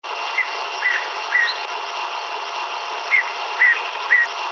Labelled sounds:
Tawny Antpitta (Grallaria quitensis)
- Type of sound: song
- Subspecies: quitensis
- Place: Yanacocha reserve, Pichincha, Ecuador
- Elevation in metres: 2600
- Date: 2007-01-07